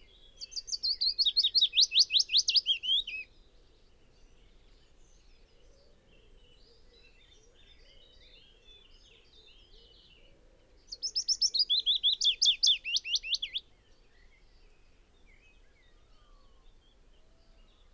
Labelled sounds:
Willow Warbler (Phylloscopus trochilus)
- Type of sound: song